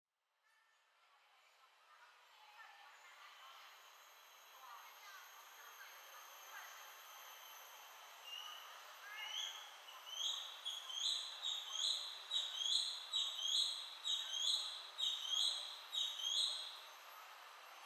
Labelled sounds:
Crested Goshawk (Accipiter trivirgatus)
- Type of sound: song
- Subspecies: trivirgatus
- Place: Fort Canning Park, Singapore
- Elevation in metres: 20
- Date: 2023-05-28 17:00